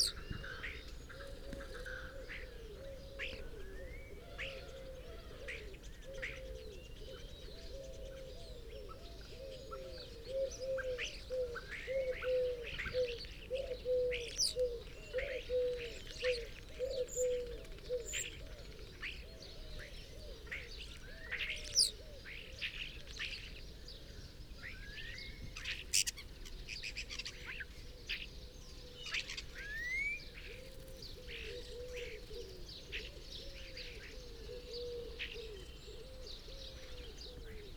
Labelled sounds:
Common Starling (Sturnus vulgaris)